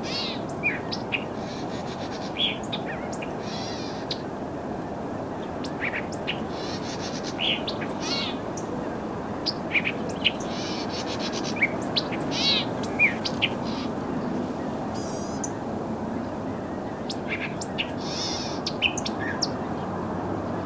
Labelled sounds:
White-eyed Vireo (Vireo griseus)
- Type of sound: song